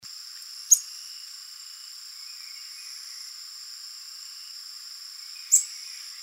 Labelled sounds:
Reddish Hermit (Phaethornis ruber)
- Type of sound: call
- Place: Ferreira Gomes, Amapá, Brazil
- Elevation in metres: 70
- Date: 2017-06-18 08:30